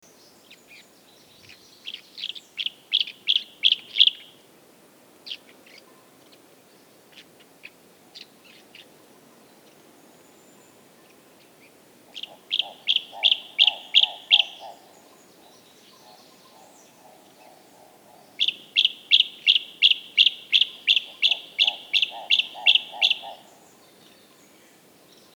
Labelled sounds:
Grey Apalis (Apalis cinerea)
- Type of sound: song
- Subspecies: cinerea
- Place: Lembus Forest, Elgeyo-Marakwet County, Kenya
- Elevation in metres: 2750
- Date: 2020-03-11 06:30